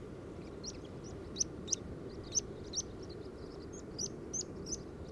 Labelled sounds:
Meadow Pipit (Anthus pratensis)
- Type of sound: flight call
- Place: Carolles, Manche, Normandie, France
- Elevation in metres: 50
- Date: 2021-10-04 09:00